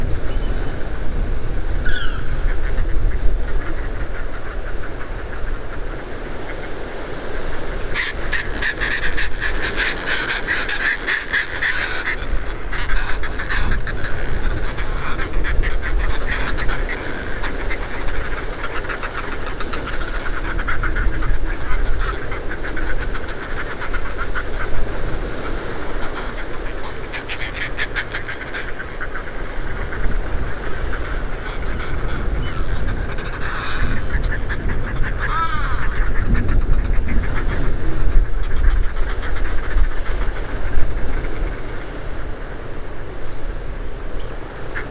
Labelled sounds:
Northern Fulmar (Fulmarus glacialis)
- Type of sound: call
- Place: Tory Island, County Donegal, County Donegal, Ireland
- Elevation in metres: 10
- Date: 2021-06-06 13:00